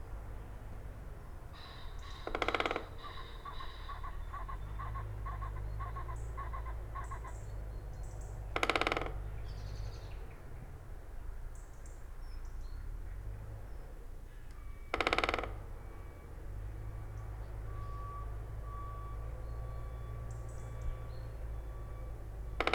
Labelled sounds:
Great Spotted Woodpecker (Dendrocopos major)
- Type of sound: drumming
- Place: Ryedale District (near West Lutton), North Yorkshire, England, United Kingdom
- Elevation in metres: 110
- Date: 2016-01-17 08:21
- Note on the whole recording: Great spotted woodpecker drumming ... not filtered ... parabolic ... background noise